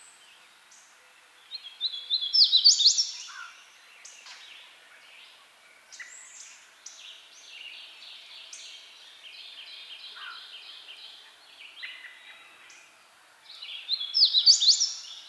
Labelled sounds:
Hooded Warbler (Setophaga citrina)
- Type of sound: song